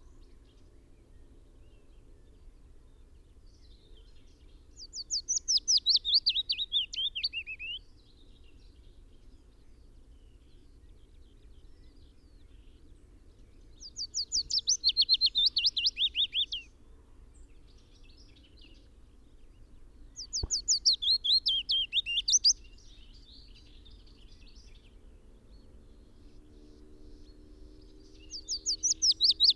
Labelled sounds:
Willow Warbler (Phylloscopus trochilus)
- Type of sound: song